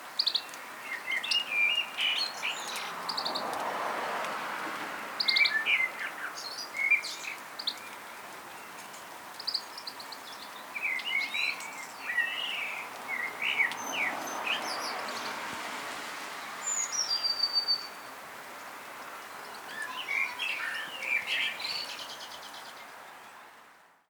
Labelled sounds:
Eurasian Blue Tit (Cyanistes caeruleus)
- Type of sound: song